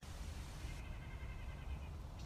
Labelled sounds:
White-breasted Nuthatch (Sitta carolinensis)
- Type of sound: call
- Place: Mill Ponds Park, Canada
- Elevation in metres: 240
- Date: 2017-08-11 09:30